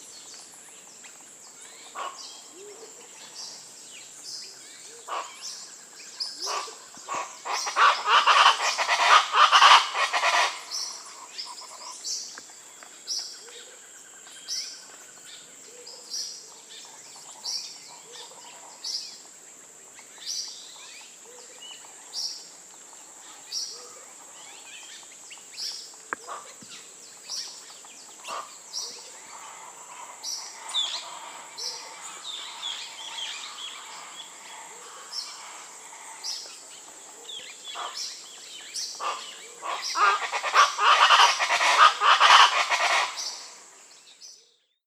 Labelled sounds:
Colombian Chachalaca (Ortalis columbiana)
- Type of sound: song